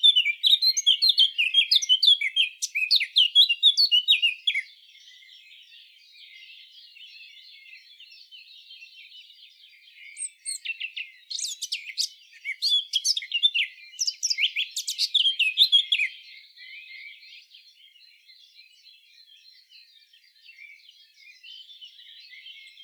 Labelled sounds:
Eurasian Blackcap (Sylvia atricapilla)
- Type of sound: song